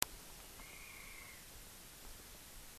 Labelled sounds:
Pale-bellied Tapaculo (Scytalopus griseicollis)
- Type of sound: scold
- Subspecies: gilesi
- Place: Filo Pamplona, Serrania de los Yariguies, Galan, Santander, 06º38’N, Colombia
- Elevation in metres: 3100